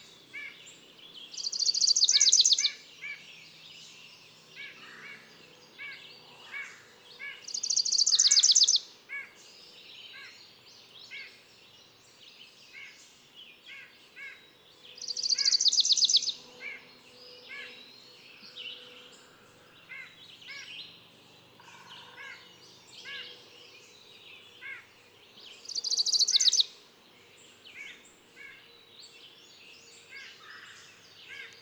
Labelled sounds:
Cerulean Warbler (Setophaga cerulea)